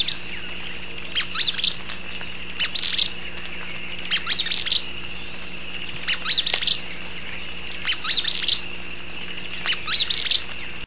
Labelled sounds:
Mouse-colored Tyrannulet (Phaeomyias murina)
- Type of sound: song